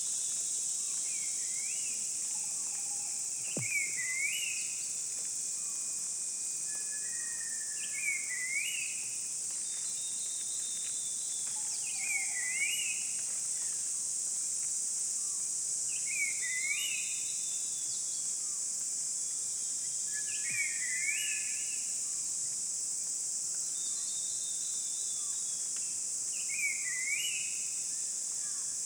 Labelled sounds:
Slate-colored Grosbeak (Saltator grossus)
- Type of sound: song
- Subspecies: grossus
- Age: adult
- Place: Carbet ONF Petit-Laussat, French Guiana
- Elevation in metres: 60
- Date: 2023-08-05